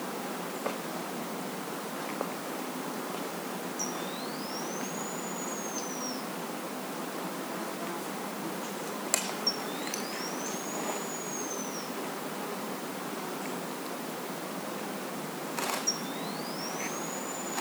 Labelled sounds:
Bumblebee Hummingbird (Selasphorus heloisa)
- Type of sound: song